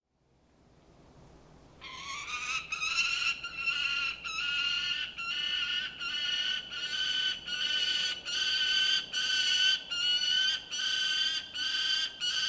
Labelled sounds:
Peregrine Falcon (Falco peregrinus)
- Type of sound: begging call
- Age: juvenile
- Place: Lycksele Municipality, Västerbottens län, Sweden
- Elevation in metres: 220
- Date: 2019-08-22 08:00
- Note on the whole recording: Excerpt from an unattended diurnal recording session with hidden microphones. The juveniles are just about to commence autumn migration, but is still hanging around the breeding site, begging for food. Undisclosed locality